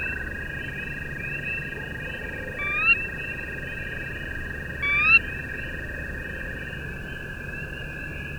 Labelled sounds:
Sora (Porzana carolina)
- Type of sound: nocturnal flight call
- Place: Township Of Cavan Monaghan (near Millbrook), Peterborough County, Ontario, Canada
- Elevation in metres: 260
- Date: 2022-05-04 23:30